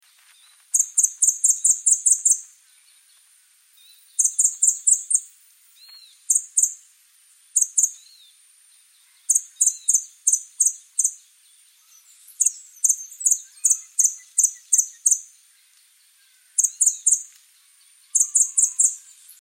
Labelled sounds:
Red Fody (Foudia madagascariensis)
- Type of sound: call
- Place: Ifaty (Mossa park), ca 26 km N of Toliara, Toliara Prov., Madagascar
- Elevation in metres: 20
- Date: 2010-11-06 16:54